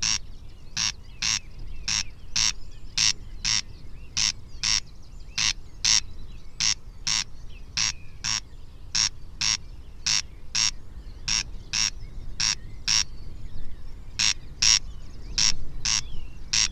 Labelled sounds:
Corn Crake (Crex crex)
- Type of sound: song